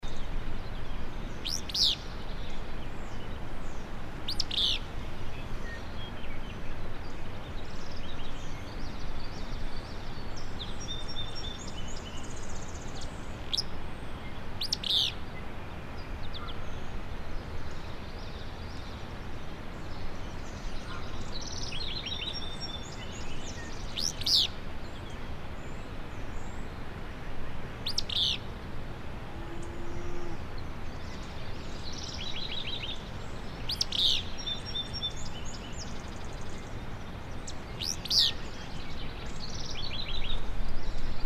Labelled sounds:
Willow Flycatcher (Empidonax traillii)
- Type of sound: song
- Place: White Rocks/Dry Creek Trail Area, Boulder County, Colorado, United States
- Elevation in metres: 1500
- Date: 2015-05-31 05:55
- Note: Typical, natural song from patrolling territory of russian olives and willows on island amid flowing Boulder Creek